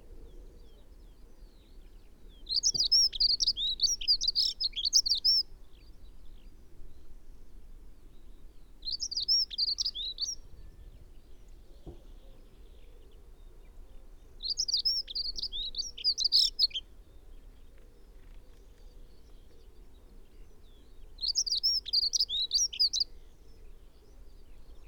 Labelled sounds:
Dunnock (Prunella modularis)
- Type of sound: song